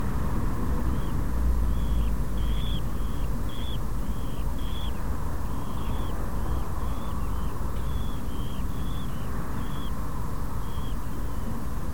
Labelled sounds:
Dunlin (Calidris alpina)
- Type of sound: flight call, nocturnal flight call
- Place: Great Britain (near Hunmanby), North Yorkshire, England, United Kingdom
- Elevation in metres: 60
- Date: 2021-05-07 21:55